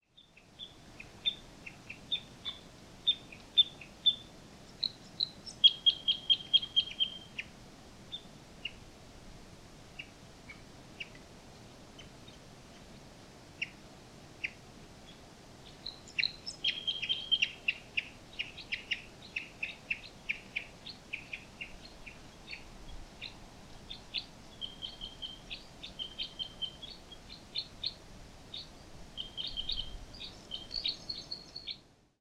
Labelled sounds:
Parrot Crossbill (Loxia pytyopsittacus)
- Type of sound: flight call, song
- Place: Bullmark, Umeå Municipality, Västerbotten County, Sweden
- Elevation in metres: 70
- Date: 2024-03-09 08:00